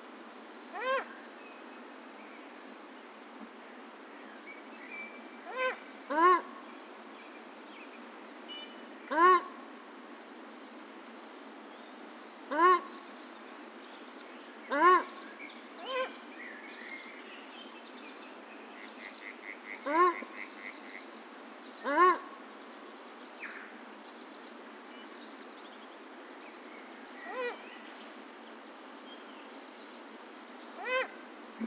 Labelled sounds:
Paradise Shelduck (Tadorna variegata)
- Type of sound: alarm call